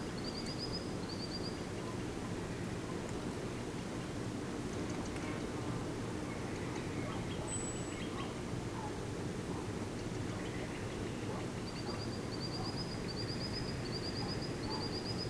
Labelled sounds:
Common Sandpiper (Actitis hypoleucos)
- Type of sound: call